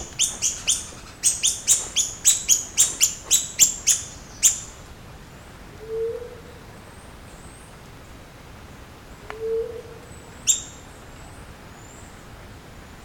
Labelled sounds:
Montane Foliage-gleaner (Anabacerthia striaticollis)
- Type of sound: song
- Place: San Lorenzo road, Santa Marta mountains, Magdalena, Colombia
- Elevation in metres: 2200
- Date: 2016-04-04 07:30